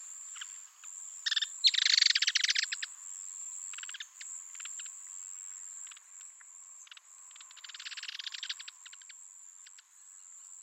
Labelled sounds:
Chinchipe Spinetail (Synallaxis chinchipensis)
- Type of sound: song
- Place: San Ignacio, Cajamarca, Peru
- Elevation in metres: 800
- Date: 2015-06-18 15:30